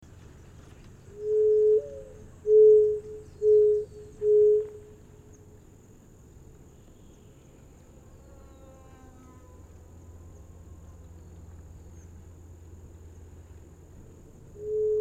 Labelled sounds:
Zenaida Dove (Zenaida aurita)
- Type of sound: song
- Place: Lucayan Estates, West Grand Bahama, Bahamas
- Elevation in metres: 10
- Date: 2016-05-17 07:40
- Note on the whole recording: songs from an unseen bird high in tall, dense pine forest